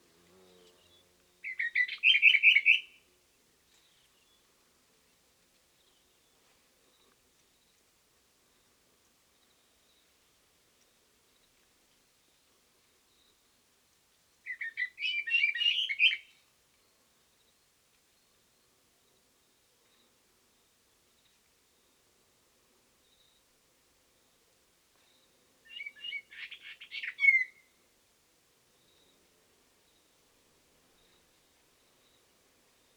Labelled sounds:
Western Orphean Warbler (Curruca hortensis)
- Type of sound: song
- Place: Province de Boulemane, Fès-Meknès, Morocco
- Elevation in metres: 1100
- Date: 2019-05-12 06:00